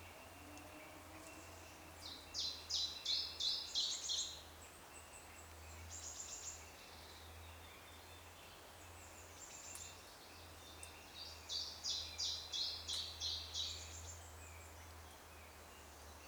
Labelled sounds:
Eurasian Wren (Troglodytes troglodytes)
- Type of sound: song